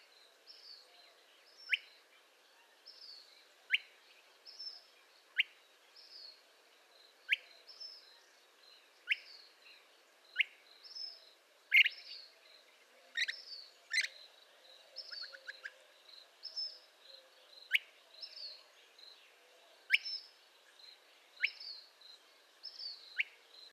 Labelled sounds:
Brown-crested Flycatcher (Myiarchus tyrannulus)